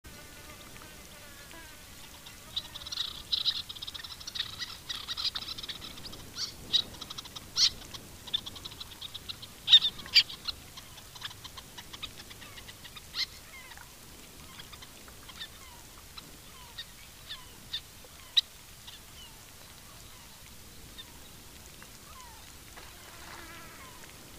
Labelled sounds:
Little Tern (Sternula albifrons)
- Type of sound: flight call
- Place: salinas de bonanza, sanlúcar de barrameda, cádiz, andalucía, Spain
- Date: 2016-06-18